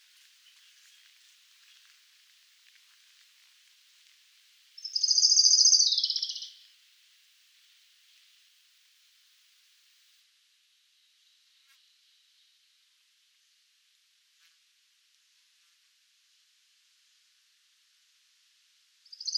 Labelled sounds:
Orange-crowned Warbler (Leiothlypis celata)
- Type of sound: song